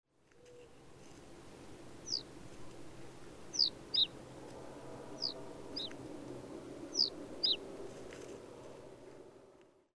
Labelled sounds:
Common Reed Bunting (Emberiza schoeniclus)
- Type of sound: call
- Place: Charbielin, Wielkopolskie Voivodeship, Poland
- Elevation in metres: 90
- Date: 2015-04-12 19:00
- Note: habitat: reed bed on meadows behaviour: pair of birds sitting in reeds